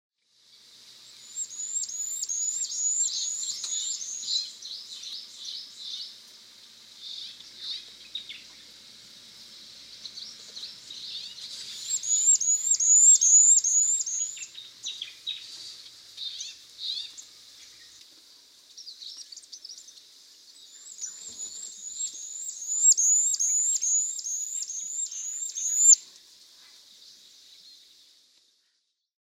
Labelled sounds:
Jerdon's Bush Lark (Mirafra affinis)
- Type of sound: song
- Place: Yala National Park, Sri Lanka
- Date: 2016-03-26 9:00